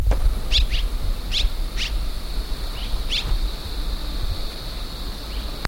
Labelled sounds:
Striated Swallow (Cecropis striolata)
- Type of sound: call
- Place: Luzon, Cagayan Province, Isabella, Sierra Madre Mts., Mt. Hamut, Philippines
- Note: Previously published on AVoCet as AV5202. Certainty: 100%. ID determined by: seen. Age: GPS: Xeno-canto. Recorded May 22-23, 1997